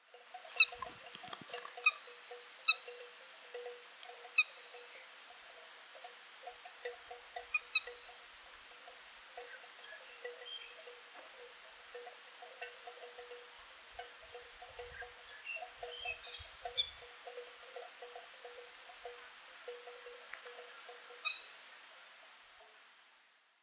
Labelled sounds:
Grey-headed Lapwing (Vanellus cinereus)
- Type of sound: call
- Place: Thabok, Bolikhamxai, Laos
- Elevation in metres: 150
- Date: 2024-01-06 15:00
- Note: Calls by a small group in flight